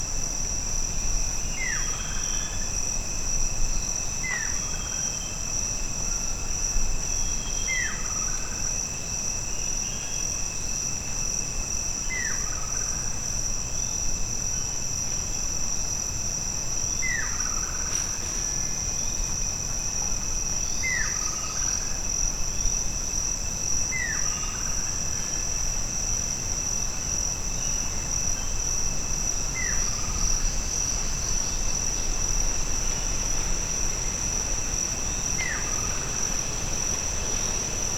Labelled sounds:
White-fronted Nunbird (Monasa morphoeus)
- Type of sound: song
- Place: CICRA, PE, Peru
- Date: 2007-12-08 08:08
- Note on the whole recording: track T1659. Habitat: Terra firme. Weather: Warm, overcast, windy. Perch height: 10m. Distance to observer: 5m. Id-ed by: Voice. Sex of main vocalizer: ?. Number vocalizing: 1